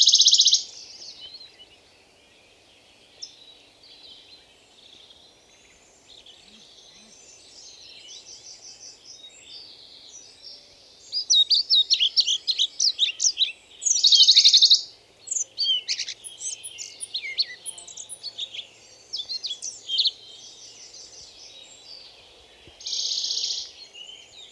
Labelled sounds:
European Pied Flycatcher (Ficedula hypoleuca)